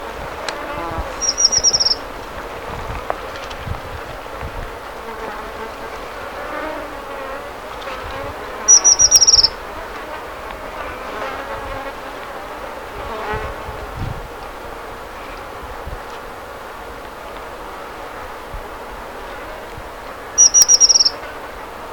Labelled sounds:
White-browed Fulvetta (Fulvetta vinipectus)
- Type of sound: call?
- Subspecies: iredalei
- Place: Pulchowki Mountain, Kathmandu, Nepal
- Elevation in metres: 1500
- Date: 1999-03-09